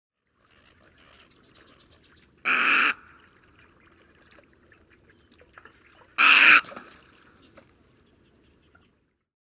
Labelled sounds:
Snowy Egret (Egretta thula)
- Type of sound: call
- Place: north end of Garst Rd, Calipatria, Imperial County, California, United States
- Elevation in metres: -70
- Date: 2018-01-30 13:53
- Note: aggressive calls against White-faced Ibis